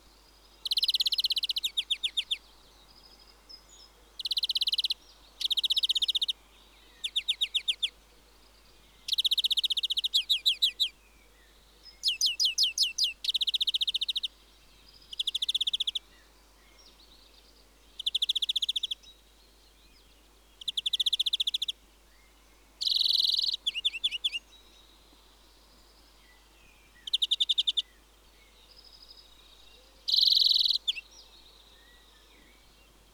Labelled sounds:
European Greenfinch (Chloris chloris)
- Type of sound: song